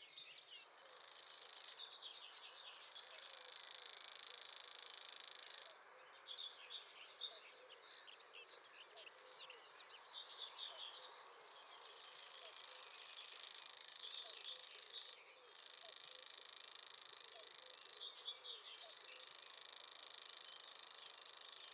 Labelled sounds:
Common Grasshopper Warbler (Locustella naevia)